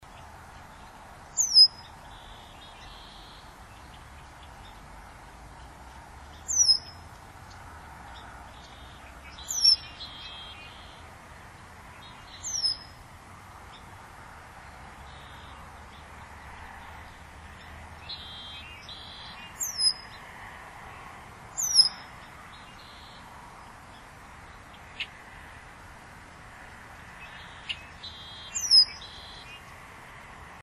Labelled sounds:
Red-winged Blackbird (Agelaius phoeniceus)
- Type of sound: call
- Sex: male
- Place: Swan Lake, Victoria, Vancouver Island, BC, Canada
- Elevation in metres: 60
- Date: 2011-02-20 08:00
- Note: Whistles from territorial male